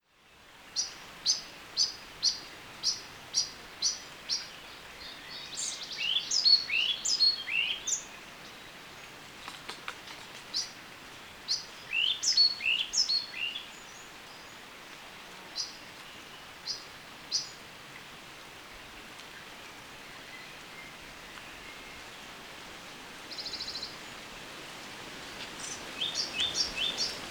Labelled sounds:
Atlas Pied Flycatcher (Ficedula speculigera)
- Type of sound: song
- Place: Ain Draham, Jendouba, Tunisia
- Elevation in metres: 650
- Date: 2015-05-13 13:00